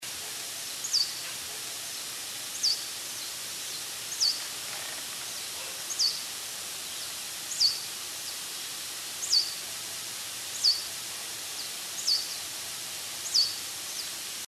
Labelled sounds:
Swallow-tailed Hummingbird (Eupetomena macroura)
- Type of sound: dawn song
- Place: Brooklin, São Paulo, São Paulo, Brazil
- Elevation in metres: 750
- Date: 1990-02-03 5:00
- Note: Fita K7 01-14